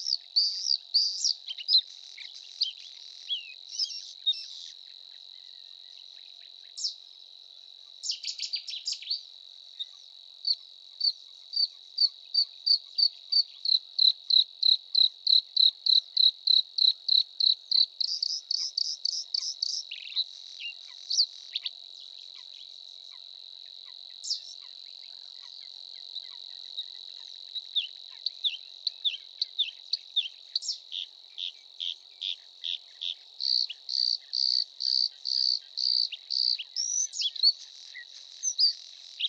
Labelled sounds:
Bluethroat (Luscinia svecica)
- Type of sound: song